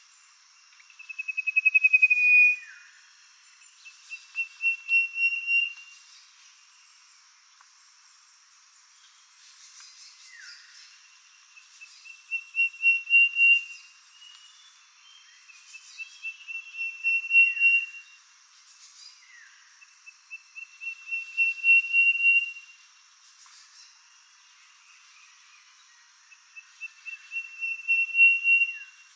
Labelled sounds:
Papuan Treecreeper (Cormobates placens)
- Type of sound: song
- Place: nr German Camp, Syoubri, Arfak Mountains, Indonesia
- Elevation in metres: 2200
- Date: 2017-09-14 08:00